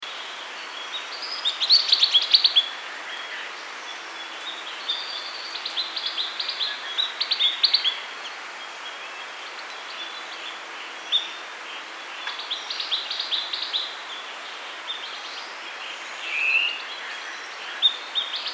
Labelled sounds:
Black-headed Apalis (Apalis melanocephala)
- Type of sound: song
- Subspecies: fuliginosa
- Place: Ruo Gorge, Mt Mulanje, Southern Region, Malawi
- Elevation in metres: 1100
- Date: 2015-12-10 12:10